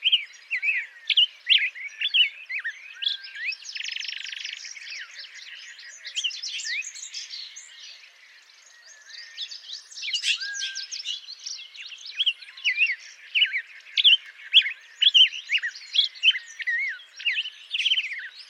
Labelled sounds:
Black-headed Grosbeak (Pheucticus melanocephalus)
- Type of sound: song